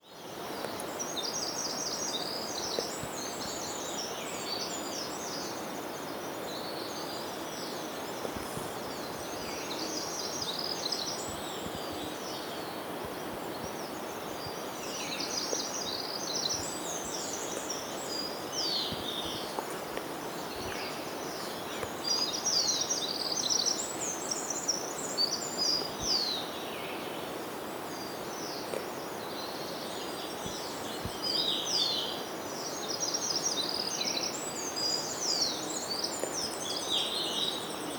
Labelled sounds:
Eurasian Wren (Troglodytes troglodytes)
- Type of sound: song
- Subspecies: taivanus
- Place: Taiwan, Chiayi County, Taiwan Province
- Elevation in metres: 3200
- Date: 2019-06-21 05:05